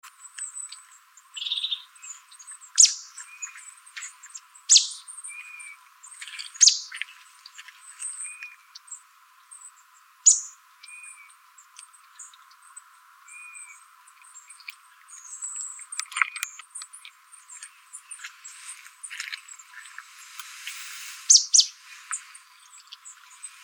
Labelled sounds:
Marsh Tit (Poecile palustris)
- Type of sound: alarm call
- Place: East of AWO-Wohnheim, Haunstetten Ost - & here Augsburger Stadtwald, Germany
- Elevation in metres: 500
- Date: 2018-01-11 09:00